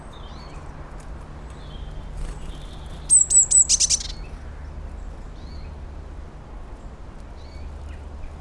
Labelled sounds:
Eurasian Blue Tit (Cyanistes caeruleus)
- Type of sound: call
- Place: Ireland (near Cobh), Cork, County Cork, Ireland
- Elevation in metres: 30
- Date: 2021-02-18 9:00